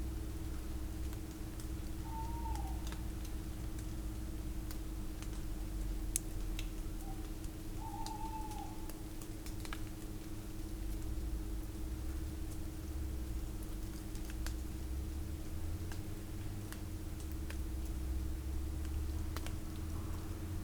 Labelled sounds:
Tawny Owl (Strix aluco)
- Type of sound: call